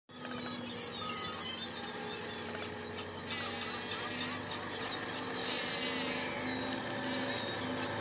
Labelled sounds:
Caspian Gull (Larus cachinnans)
- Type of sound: call
- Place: Alt Empordà (near Marzà), Girona, Catalunya, Spain
- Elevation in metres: 20
- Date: 2020-12-21 12:00
- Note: Possible influence from Herring Gull. Majority characters and claim of Caspian Gull